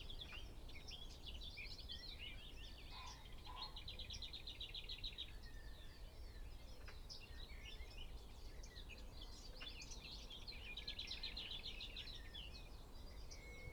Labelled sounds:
Willow Warbler (Phylloscopus trochilus)
- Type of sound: song